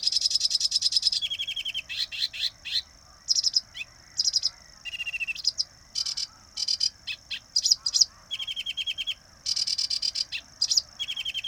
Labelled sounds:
Sedge Warbler (Acrocephalus schoenobaenus)
- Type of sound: song